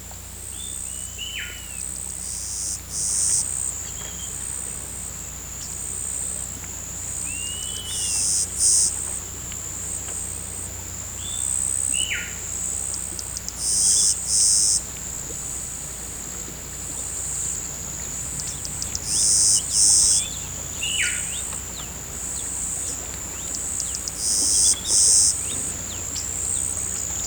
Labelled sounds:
Yellow-browed Sparrow (Ammodramus aurifrons)
- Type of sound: song
- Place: Finca La Bretaña, Vereda Guaracuara, San Luis de Palenque, Casanare, Colombia
- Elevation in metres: 190
- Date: 2012-07-07 07:30